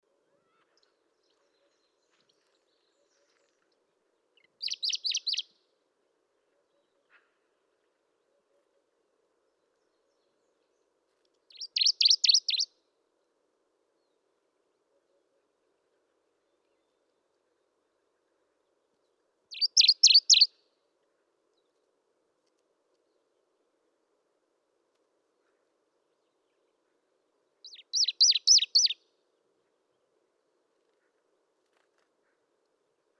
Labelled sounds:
Dusky Warbler (Phylloscopus fuscatus)
- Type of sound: song
- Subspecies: fuscatus
- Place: Chuluut Gol, Mongolia
- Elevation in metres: 2240
- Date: 2013-05-24 07:44